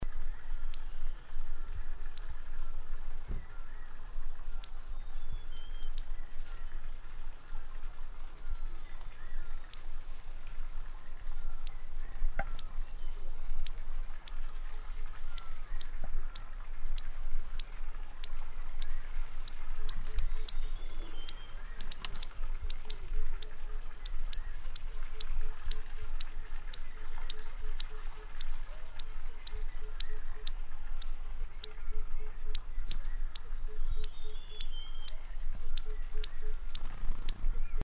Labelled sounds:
Grey-sided Bush Warbler (Cettia brunnifrons)
- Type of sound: call
- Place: Eaglenest Wildlife Sanctuary, Arunachal Pradesh, India
- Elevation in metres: 2150
- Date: 2011-04-22 18:00